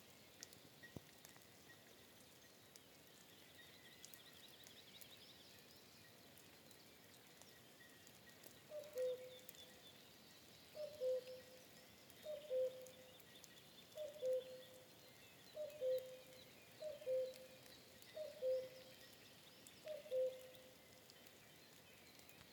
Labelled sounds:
Common Cuckoo (Cuculus canorus)
- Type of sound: song